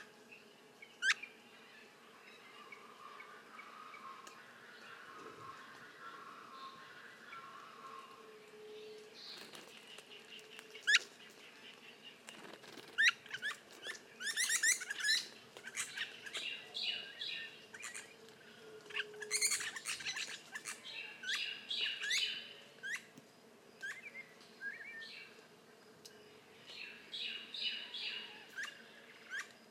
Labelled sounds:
Nutting's Flycatcher (Myiarchus nuttingi)
- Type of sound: call